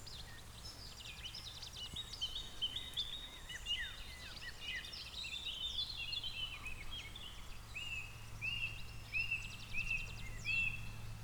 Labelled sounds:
Song Thrush (Turdus philomelos)
- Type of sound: song